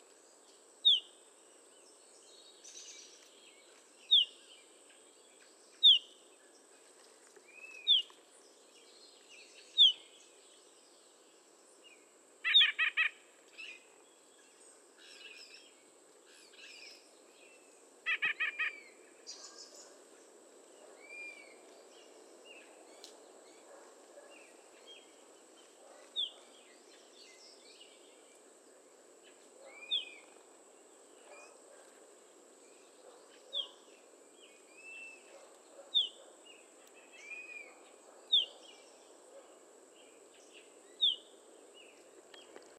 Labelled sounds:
Olive Warbler (Peucedramus taeniatus)